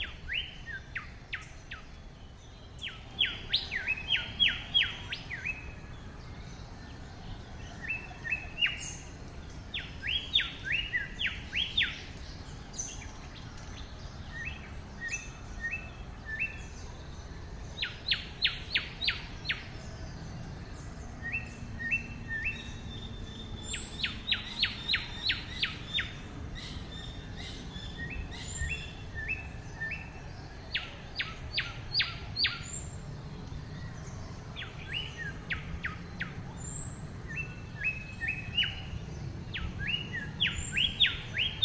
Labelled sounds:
Rusty-breasted Whistler (Pachycephala fulvotincta)
- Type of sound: song
- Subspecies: javana
- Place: Bedugul, Tabanan, Bali, Indonesia
- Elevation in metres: 1400
- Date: 2018-03-23 07:00